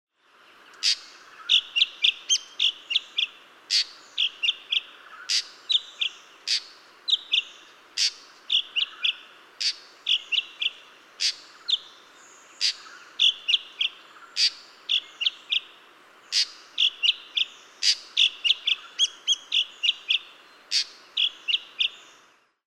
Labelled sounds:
Ashy Drongo (Dicrurus leucophaeus)